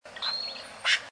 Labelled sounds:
Giant Cowbird (Molothrus oryzivorus)
- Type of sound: song
- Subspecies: oryzivorus
- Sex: male
- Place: Reserva Esmeralda, Guaraní, Misiónes, Argentina
- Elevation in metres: 400
- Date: 2004-11-29 07:00
- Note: A brief rasping whistle from a male cowbird visiting a nesting colony of Cacicus haemorrhous